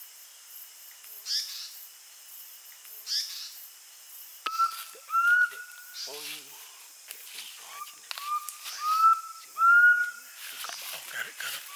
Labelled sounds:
Black Cuckoo (Cuculus clamosus)
- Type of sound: call
- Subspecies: gabonensis
- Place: Pru, Brong Ahafo Region, Ghana
- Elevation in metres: 120
- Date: 2018-04-30 16:00
- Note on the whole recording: Single individual called from high in the canopy, making it difficult to see